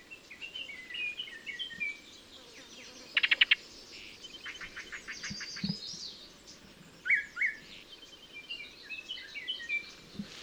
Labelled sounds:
Yellow-breasted Chat (Icteria virens)